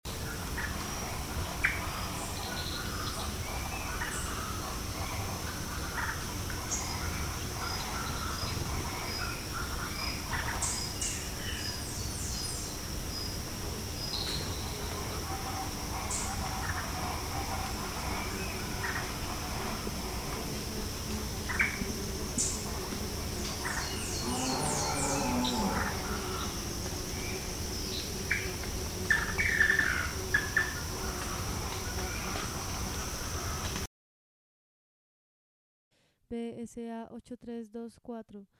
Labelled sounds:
Slaty-headed Tody-Flycatcher (Poecilotriccus sylvia)